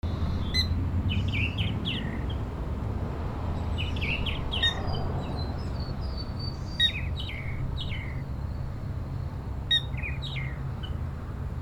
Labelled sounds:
Sora (Porzana carolina)
- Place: La Vela De Coro (near Coro), Colina, Falcón, Venezuela
- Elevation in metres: 10
- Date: 2020-03-20 07:00